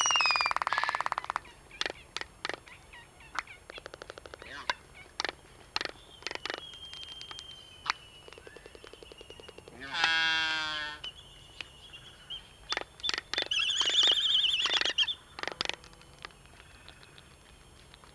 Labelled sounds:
Laysan Albatross (Phoebastria immutabilis)
- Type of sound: call